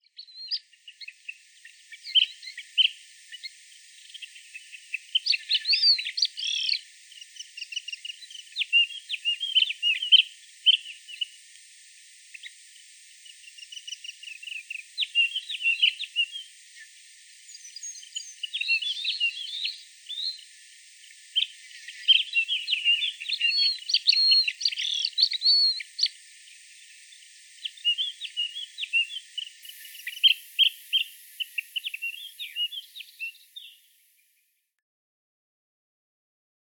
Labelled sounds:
Little Bee-eater (Merops pusillus)
- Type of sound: call
- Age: adult
- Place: City of Matlosana (near Klerksdorp), Southern DC, North West, South Africa
- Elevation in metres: 1400
- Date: 2020-12-20 16:00
- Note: Three birds interacting. Wind noise reduced